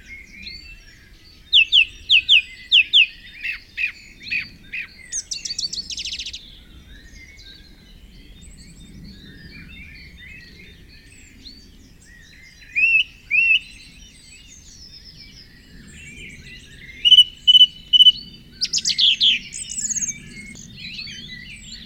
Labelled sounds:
Song Thrush (Turdus philomelos)
- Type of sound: song